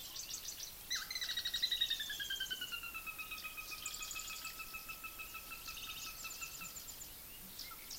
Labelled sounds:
Sora (Porzana carolina)
- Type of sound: whinny
- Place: Invermay No. 305 (near Invermay), Division No. 9, Saskatchewan, Canada
- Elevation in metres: 550
- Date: 2014-06-16 04:02